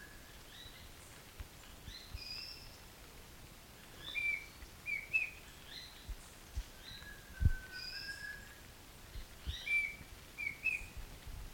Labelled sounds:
Brown-banded Antpitta (Grallaria milleri)
- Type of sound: song